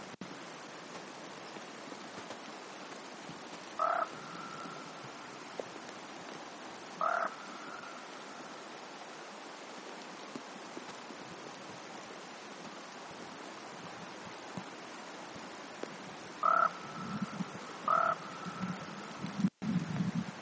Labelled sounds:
Northern Raven (Corvus corax)
- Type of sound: call